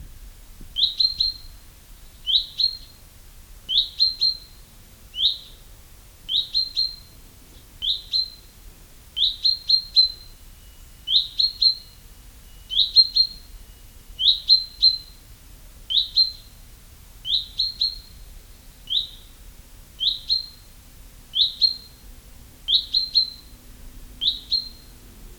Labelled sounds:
Common Chaffinch (Fringilla coelebs)
- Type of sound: call
- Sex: male
- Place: Parentis-en-Born, Landes forest, Aquitaine, France
- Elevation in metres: 40
- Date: 2017-08-01 07:00
- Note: Adult male flying from perch to perch while searching for food, followed by a juvenile. Both birds are foraging around our home since 4-5 days